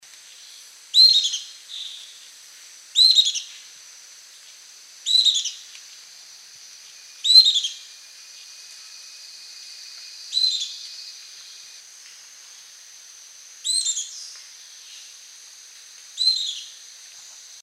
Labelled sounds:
Scaled Antbird (Drymophila squamata)
- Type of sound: call
- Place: Estação Ecológica de Murici, Murici, Alagoas, Brazil
- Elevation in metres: 560
- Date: 2018-03-29 14:10
- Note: DCB 748-12